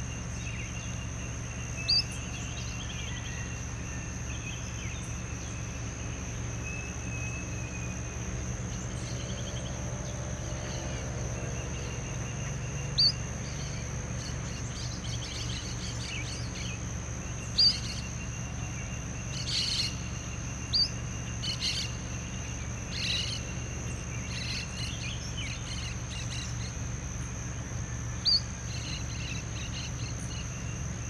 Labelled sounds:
Tropical Pewee (Contopus cinereus)
- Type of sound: call